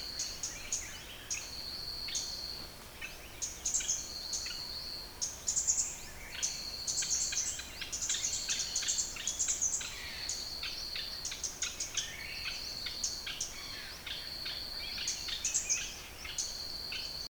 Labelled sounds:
Scarlet-backed Flowerpecker (Dicaeum cruentatum)
- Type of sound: call